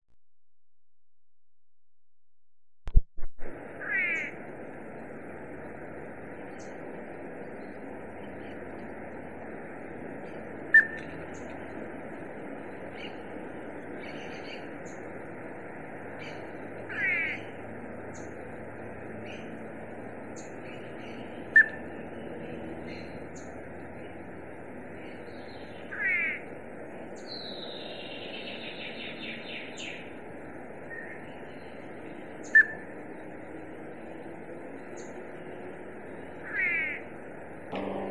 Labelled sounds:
Lance-tailed Manakin (Chiroxiphia lanceolata)
- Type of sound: song
- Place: Panama Parque Metropolitano, Panama
- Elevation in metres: 130
- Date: 2008-01-03 08:00